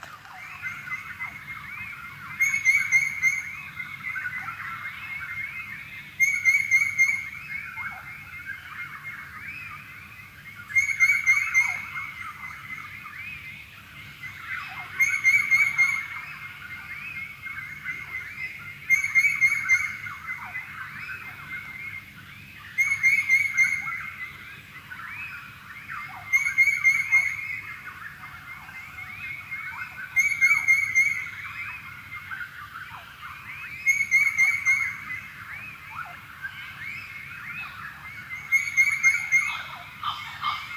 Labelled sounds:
Yellow-throated Miner (Manorina flavigula)
- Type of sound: dawn song
- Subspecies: lutea
- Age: adult
- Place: Batchelor, Coomalie Shire, Northern Territory, Australia
- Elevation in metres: 110
- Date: 2021-08-22 06:27